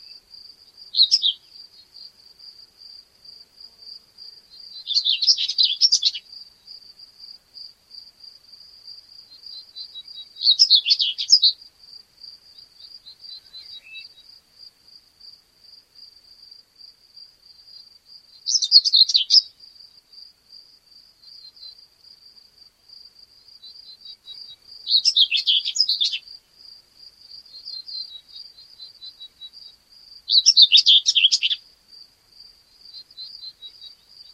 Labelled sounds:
Common Whitethroat (Curruca communis)
- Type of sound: song